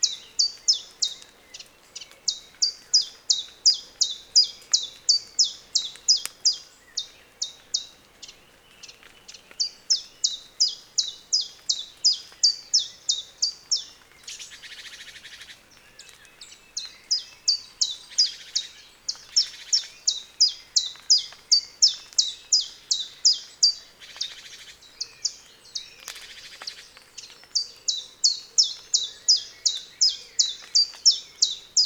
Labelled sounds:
Common Chiffchaff (Phylloscopus collybita)